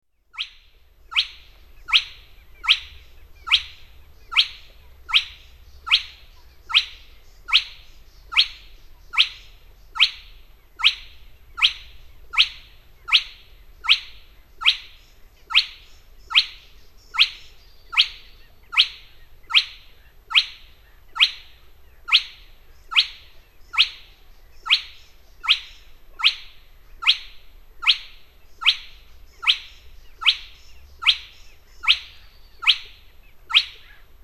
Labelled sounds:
Spotted Crake (Porzana porzana)
- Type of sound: song
- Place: Kutajärvi, Hollola, Finland
- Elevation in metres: 80
- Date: 1984-05-16 03:30